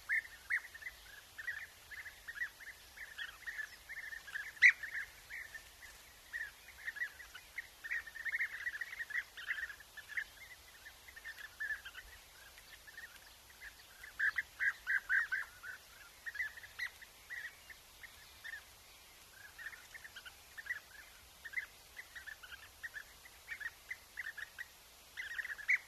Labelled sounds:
European Bee-eater (Merops apiaster)